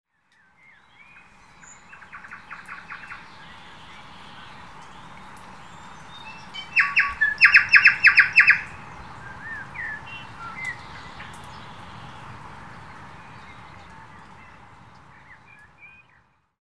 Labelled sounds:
Tui (Prosthemadera novaeseelandiae)
- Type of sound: call, song
- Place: Fox River, Buller District, West Coast, New Zealand
- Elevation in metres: 40
- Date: 2016-12-10 10:10
- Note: Individual foraging in trees in wet riverine forest, in between chasing (or being chased by) other tuis. Rather windy. recording was filtered to remove low rumbling noise. Recording Equipment: Sennheiser ME 67, Sounddevices 702